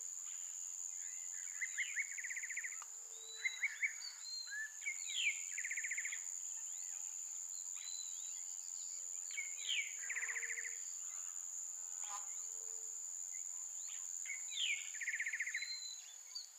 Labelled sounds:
Blue-grey Saltator (Saltator coerulescens)
- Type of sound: song